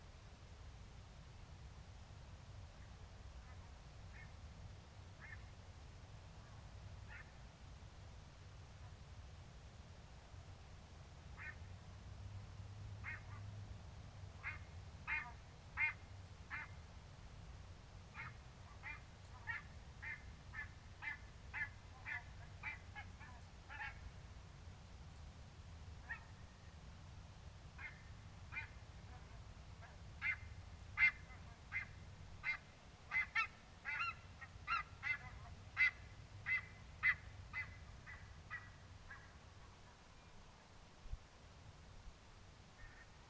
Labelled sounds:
Barnacle Goose (Branta leucopsis)
- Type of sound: nocturnal flight call
- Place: Bondues, Nord, Hauts-de-France, France
- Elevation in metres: 20
- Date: 2020-04-01 00:30